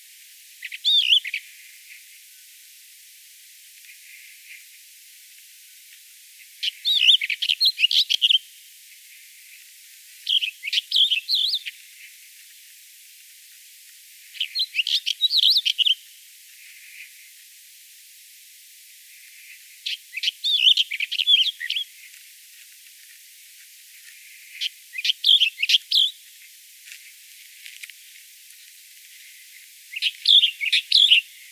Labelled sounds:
Black Wheatear (Oenanthe leucura)
- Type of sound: song